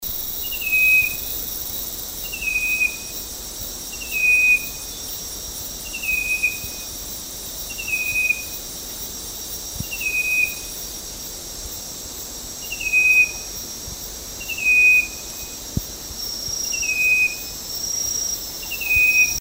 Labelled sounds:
Striped Wren-Babbler (Kenopia striata)
- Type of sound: song
- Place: Borneo Rainforest Lodge, Danum Valley, Sabah, Borneo, Malaysia
- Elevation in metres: 300
- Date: 2009-08-09
- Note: Seen well along the Hornbill Trail